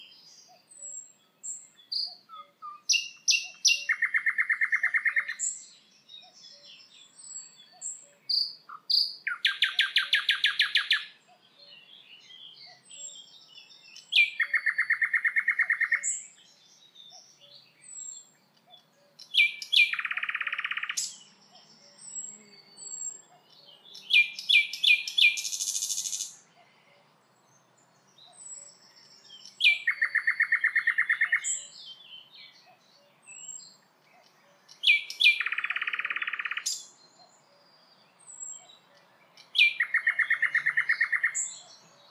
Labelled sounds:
Thrush Nightingale (Luscinia luscinia)
- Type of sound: song
- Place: Oder-Spree (near Storkow), Brandenburg, Germany
- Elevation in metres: 40
- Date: 2022-05-25 04:35